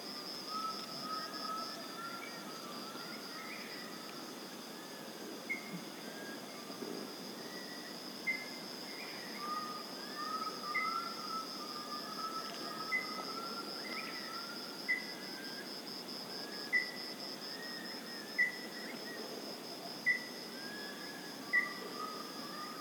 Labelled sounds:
Small-billed Tinamou (Crypturellus parvirostris)
- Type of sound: song
- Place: Exaltacion, Yacuma, Departamento del Beni, Bolivia
- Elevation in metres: 150
- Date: 2021-09-29 05:18